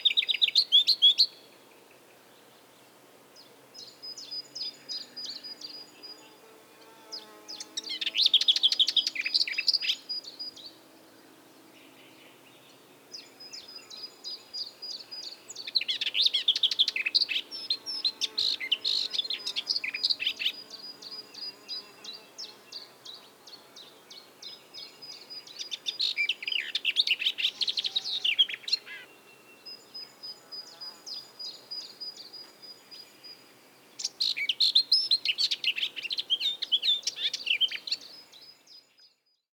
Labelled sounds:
Hume's Whitethroat (Curruca althaea)
- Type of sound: song